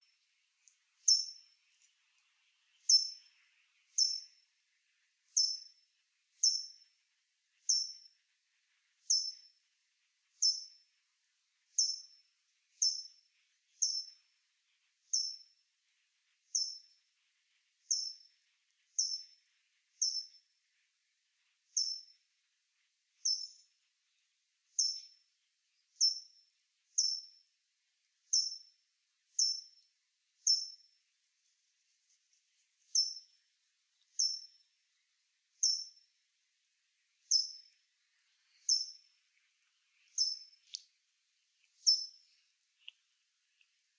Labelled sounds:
Short-toed Treecreeper (Certhia brachydactyla)
- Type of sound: call
- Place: Münchenstein, Basel-Landschaft, Switzerland
- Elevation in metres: 280
- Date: 2016-08-21 08:30